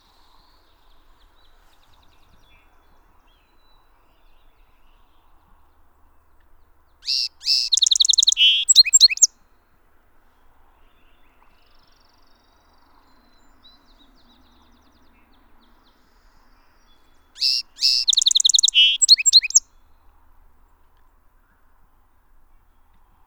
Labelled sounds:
Song Sparrow (Melospiza melodia)
- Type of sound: song